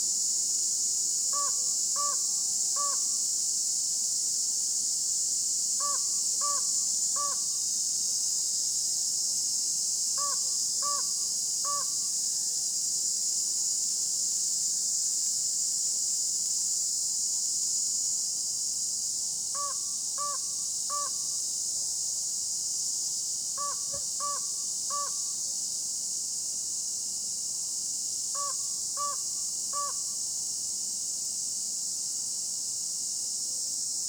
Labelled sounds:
Slaty-legged Crake (Rallina eurizonoides)
- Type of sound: song